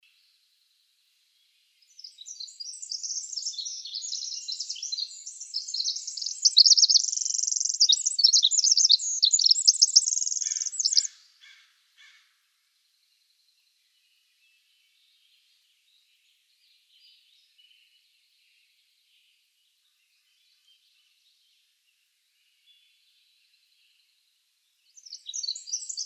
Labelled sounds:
Pacific Wren (Troglodytes pacificus)
- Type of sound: song
- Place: Purden Lake Provincial Park, British Columbia, Canada
- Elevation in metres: 800
- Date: 2014-06-26 04:26
- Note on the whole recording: 3rd recording of this individual; singing from 15-20m up in canopy, changed perches several times